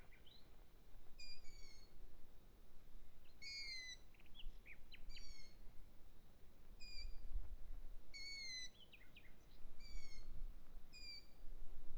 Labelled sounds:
Long-eared Owl (Asio otus)